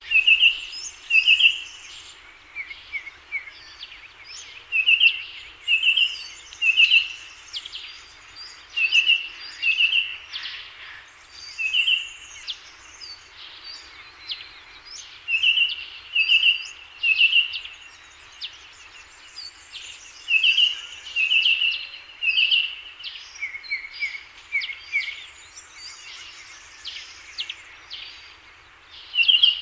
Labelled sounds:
Noisy Miner (Manorina melanocephala)
- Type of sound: call, song
- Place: Earlwood, Canterbury City Council, New South Wales, Australia
- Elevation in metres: 0
- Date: 2016-10-10 05:00
- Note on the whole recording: Dawn chorus. New Holland Honeyeater 'chiep' calls also